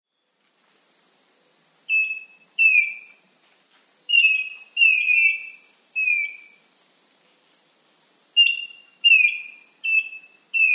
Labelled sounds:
Chestnut-backed Antbird (Poliocrania exsul)
- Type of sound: song
- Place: El Valle-Utría National Park Trail, Colombia
- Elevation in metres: 30
- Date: 2017-01-29 10:21